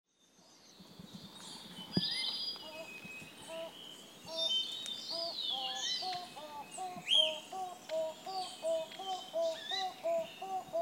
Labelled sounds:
Toucan Barbet (Semnornis ramphastinus)
- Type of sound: call
- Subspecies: ramphastinus
- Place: Maldonado, Carchi, Ecuador
- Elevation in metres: 1900
- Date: 2014-08-24 07:00